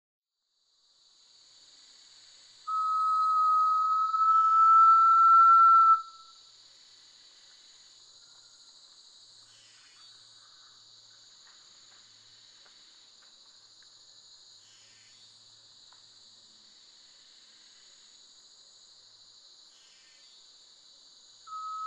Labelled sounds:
Black-crowned Pitta (Erythropitta ussheri)
- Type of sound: song
- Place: Kawag Danum, Sabah, Borneo, Malaysia
- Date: 2017-02-14 17:30